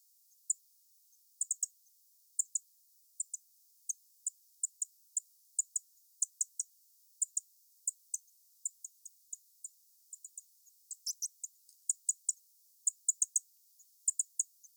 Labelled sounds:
Yellow-bridled Finch (Melanodera xanthogramma)